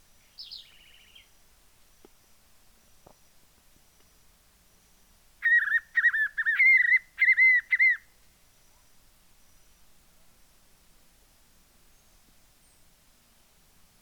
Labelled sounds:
Caatinga Puffbird (Nystalus maculatus)